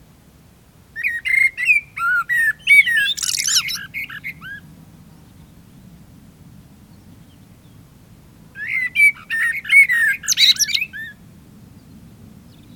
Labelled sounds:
Common Blackbird (Turdus merula)
- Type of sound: song